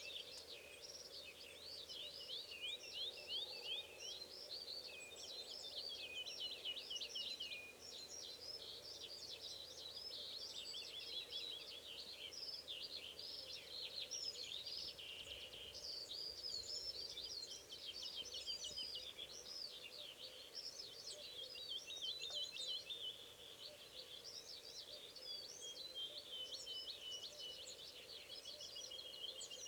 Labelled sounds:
Great Spotted Woodpecker (Dendrocopos major)